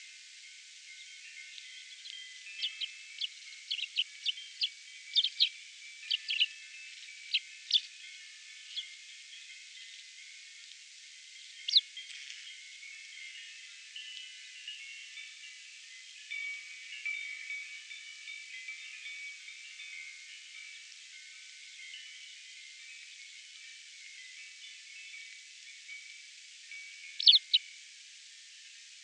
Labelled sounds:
Tawny Pipit (Anthus campestris)
- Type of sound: flight call
- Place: Albussac, Corrèze, Nouvelle-Aquitaine, France
- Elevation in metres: 500
- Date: 2023-08-30 08:36
- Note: cris de contact